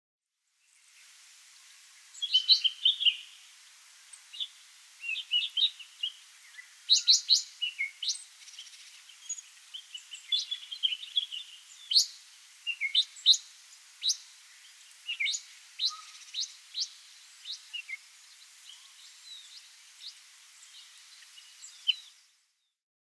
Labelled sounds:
Blue-winged Minla (Actinodura cyanouroptera)
- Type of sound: call
- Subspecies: wingatei
- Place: Heilongtan Park, Lijiang, Yunnan, China
- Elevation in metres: 2400
- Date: 2021-07-09 14:00